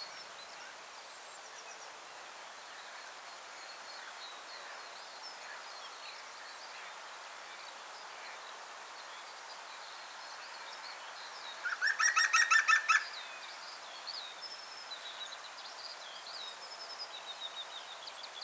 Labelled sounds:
European Green Woodpecker (Picus viridis)
- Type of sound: song